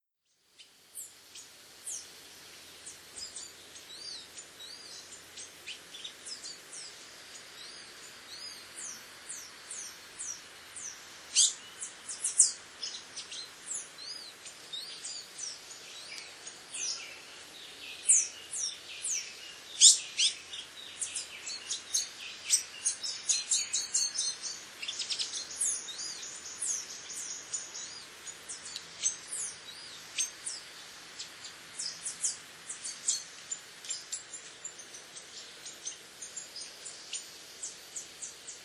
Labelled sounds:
Green-headed Tanager (Tangara seledon)
- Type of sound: call, song
- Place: Ubatuba, São Paulo, Brazil
- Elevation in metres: 30
- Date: 2018-07-23 11:09